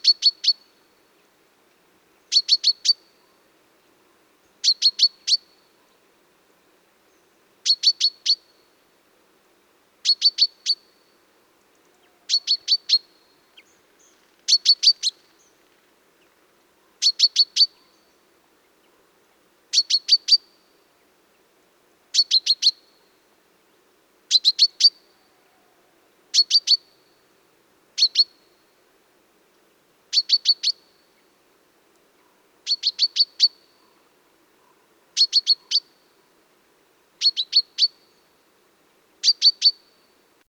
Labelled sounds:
Common Chaffinch (Fringilla coelebs)
- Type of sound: call